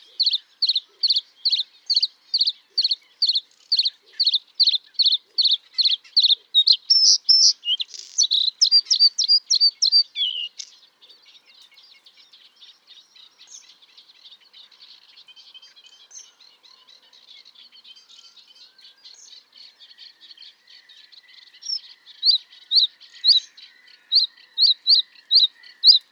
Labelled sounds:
Bluethroat (Luscinia svecica)
- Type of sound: song